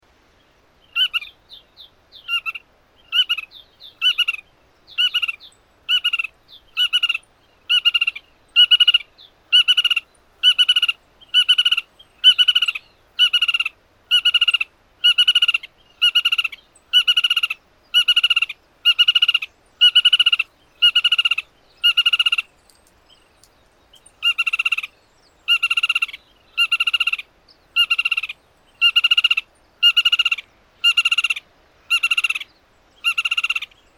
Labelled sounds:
Tschudi's Tapaculo (Scytalopus acutirostris)
- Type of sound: song
- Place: Puente Carrizales area, Satipo Road, Junin, Peru
- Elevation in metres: 3300
- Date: 2011-10-01 07:00
- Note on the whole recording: agitated song from a male bird in response to playback